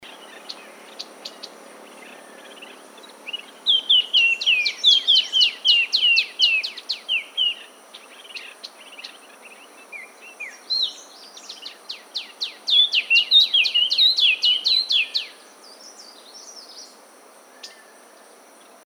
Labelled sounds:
Spot-throated Babbler (Pellorneum albiventre)
- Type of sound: song
- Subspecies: cinnamomeum
- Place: east of Ho Tuyen Lam Lake, Dalat Plateau, Lam Ha District, Lâm Đồng, Vietnam
- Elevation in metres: 1650
- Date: 2014-03-08 14:30